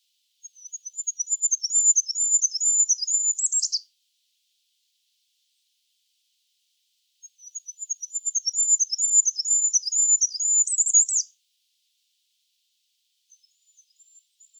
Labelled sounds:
Goldcrest (Regulus regulus)
- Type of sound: song